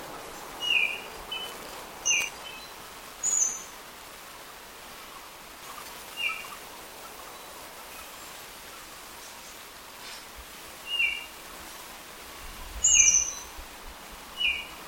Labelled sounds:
Silver-breasted Broadbill (Serilophus lunatus)
- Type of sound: call
- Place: Nam Kading, Laos
- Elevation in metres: 500
- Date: 2015-02-02 10:30